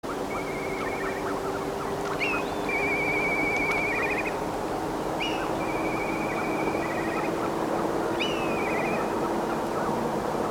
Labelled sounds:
Black Kite (Milvus migrans)
- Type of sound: flight call
- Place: Kozlovskiy rayon, Chuvashia, Russian Federation
- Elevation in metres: 50
- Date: 2015-07-19 05:00